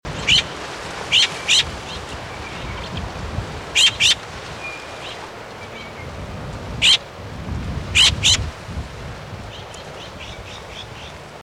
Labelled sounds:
Florida Scrub Jay (Aphelocoma coerulescens)
- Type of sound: call
- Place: Oscar Scherer State Park, Osprey, FL, United States
- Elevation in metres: 3
- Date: 2008-01-16